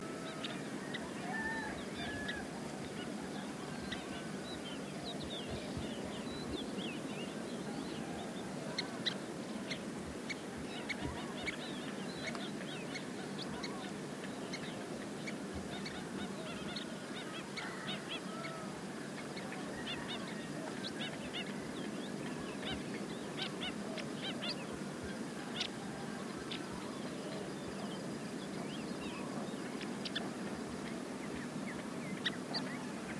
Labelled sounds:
Malaysian Plover (Charadrius peronii)
- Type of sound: call
- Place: Lake Tasitolu, East Timor
- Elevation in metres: 4
- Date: 2006-06-26 08:05
- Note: [Need to double-check ID, possibly is Javan Plover